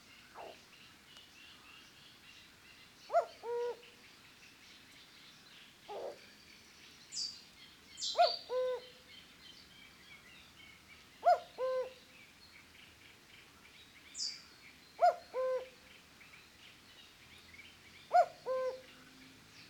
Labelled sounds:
Common Cuckoo (Cuculus canorus)
- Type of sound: call, song
- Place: Genêts, Manche, Normandie, France
- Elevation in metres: 10
- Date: 2023-05-19 05:00